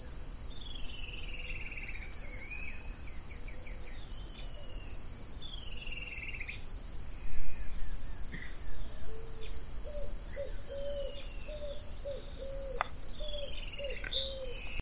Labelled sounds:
White-throated Spadebill (Platyrinchus mystaceus)
- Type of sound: song
- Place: Botucatu, São Paulo, Brazil
- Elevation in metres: 850
- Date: 2018-02-20 10:00